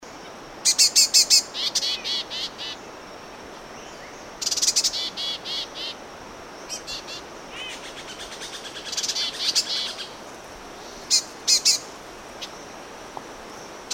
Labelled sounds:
White-bellied Erpornis (Erpornis zantholeuca)
- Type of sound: call
- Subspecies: sordida
- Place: Khao Yai National Park, Nakhon Ratchasima, Thailand
- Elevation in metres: 700
- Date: 2007-06-18 14:09
- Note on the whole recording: Responding to whistled imitation of Glaucidium brodeie